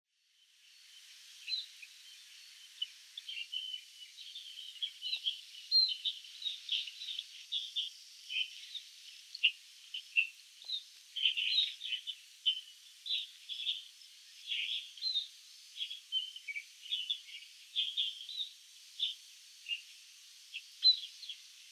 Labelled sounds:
Scaly-breasted Munia (Lonchura punctulata)
- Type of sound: call
- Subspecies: topela
- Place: Jiuke Lvzhou Park, Shanghai, China
- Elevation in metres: 0
- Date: 2020-10-06 11:30